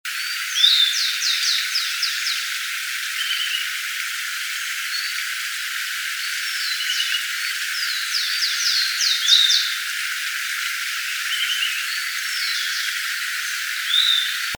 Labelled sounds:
Piratic Flycatcher (Legatus leucophaius)
- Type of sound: song
- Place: Quebrada San Lorenzo, Salta, Argentina
- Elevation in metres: 1500
- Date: 2017-12-11 19:00